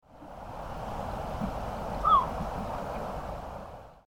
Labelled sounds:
Eurasian Bittern (Botaurus stellaris)
- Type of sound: call
- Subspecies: stellaris
- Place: Mankhan, Khovd, Mongolia
- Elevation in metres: 1300
- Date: 2022-09-01 02:00
- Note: Migrating bird passing unattended microphone during night